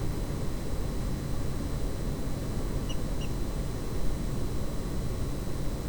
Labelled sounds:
Water Rail (Rallus aquaticus)
- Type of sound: nocturnal flight call
- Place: Arrondissement de Bourges (near Boulleret), Cher, Centre-Val de Loire, France
- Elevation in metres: 170
- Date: 2022-10-20 02:40
- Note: Hello, 2 calls alone in the night...sounds like Numenius phaeopus...? Regards, Hervé